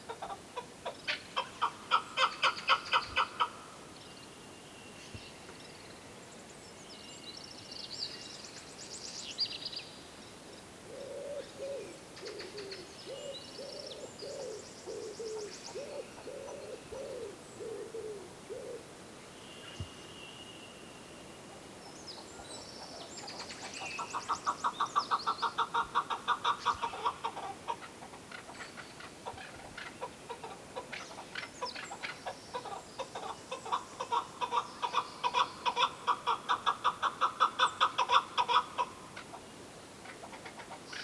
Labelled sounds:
Chukar Partridge (Alectoris chukar)
- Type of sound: song